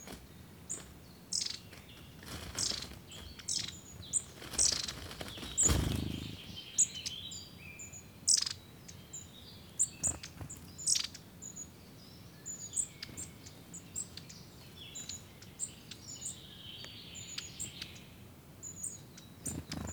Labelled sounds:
Long-tailed Tit (Aegithalos caudatus)